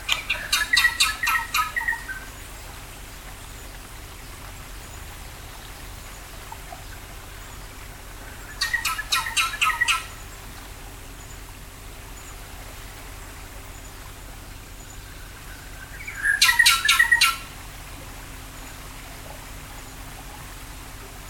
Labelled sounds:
Greater Racket-tailed Drongo (Dicrurus paradiseus)
- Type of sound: call
- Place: Near Tekek, on Tioman Island, Malaysia
- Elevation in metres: 30
- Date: 2018-06-05 07:00
- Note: Pair displaying